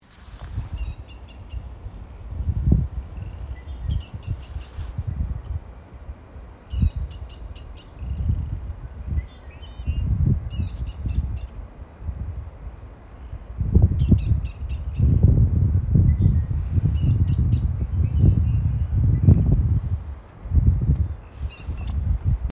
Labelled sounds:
Virginia Rail (Rallus limicola)
- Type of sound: call
- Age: adult
- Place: Nehalem, Tillamook County, Oregon, United States
- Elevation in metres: 0
- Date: 2021-03-19 12:12
- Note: Virginia Rail calling close to road in a dense reedy wetland. Recorded from my car with the engine off. Background wind